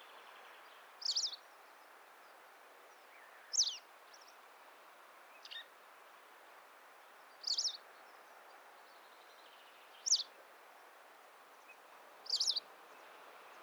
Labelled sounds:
White Wagtail (Motacilla alba)